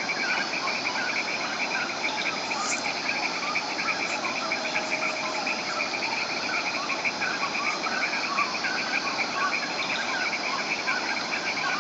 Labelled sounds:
Grey-cowled Wood Rail (Aramides cajaneus)
- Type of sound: song